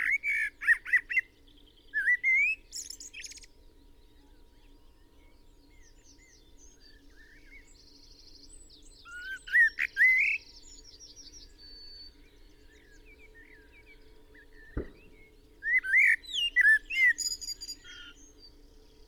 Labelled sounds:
Common Blackbird (Turdus merula)
- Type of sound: song